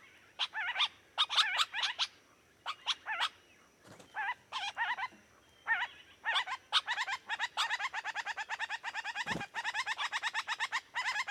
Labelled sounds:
Dark-capped Bulbul (Pycnonotus tricolor)
- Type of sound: call